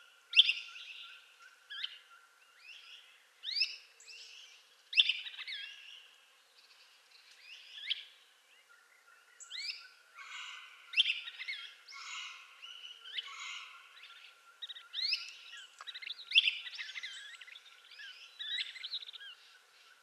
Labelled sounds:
Nutting's Flycatcher (Myiarchus nuttingi)
- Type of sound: dawn song